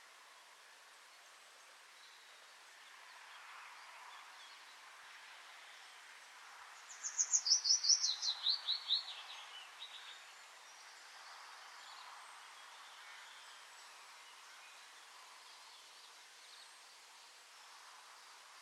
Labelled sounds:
Willow Warbler (Phylloscopus trochilus)
- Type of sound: song